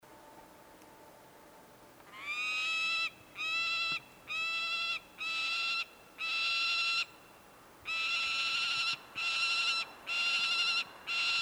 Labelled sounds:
Peregrine Falcon (Falco peregrinus)
- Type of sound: call
- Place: Nicola Lake, Thompson-Nicola, British Columbia, Canada
- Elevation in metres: 650
- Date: 2017-07-31 11:30
- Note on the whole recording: Possibly a juvenile bird